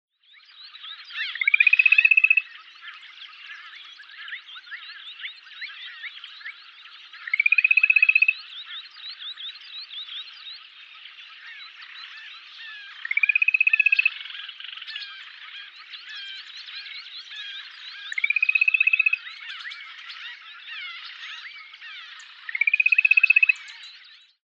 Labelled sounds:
Brubru (Nilaus afer)